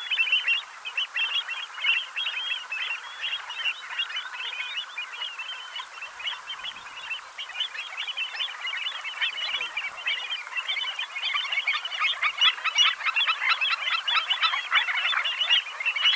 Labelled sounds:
American Avocet (Recurvirostra americana)
- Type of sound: flight call